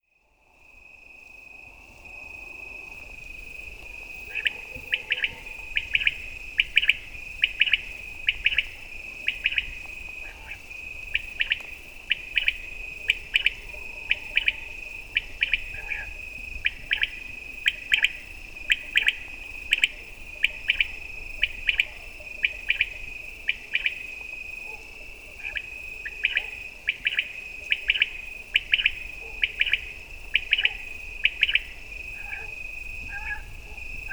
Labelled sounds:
Common Quail (Coturnix coturnix)
- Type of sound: call, song
- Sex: male
- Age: adult
- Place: Bocchigliero, Province of Cosenza, Calabria, Italy
- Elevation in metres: 1000
- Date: 2022-10-23 21:56